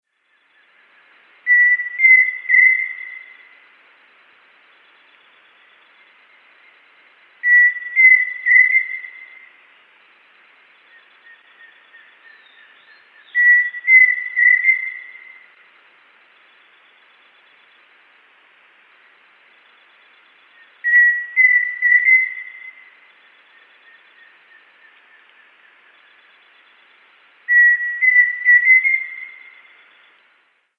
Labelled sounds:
Pheasant Cuckoo (Dromococcyx phasianellus)
- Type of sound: song
- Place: PN Iguazu-Hidrometro, Misiones, Argentina